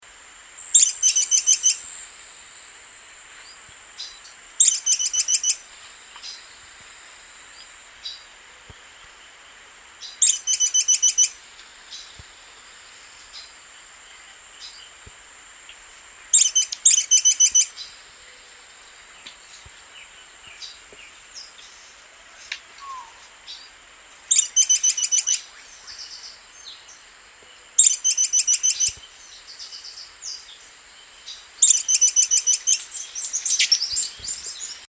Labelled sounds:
White-chested Emerald (Chrysuronia brevirostris)
- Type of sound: song
- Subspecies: brevirostris
- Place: Caño Colorado, Monagas, Venezuela
- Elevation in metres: 20
- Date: 2009-03-17